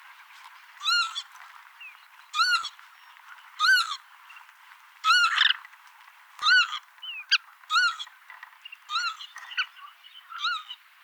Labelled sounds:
Northern Lapwing (Vanellus vanellus)
- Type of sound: call
- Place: Letea, Comuna C. A. Rosetti, Județul Tulcea, Romania
- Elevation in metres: 0
- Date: 2013-12-14 17:30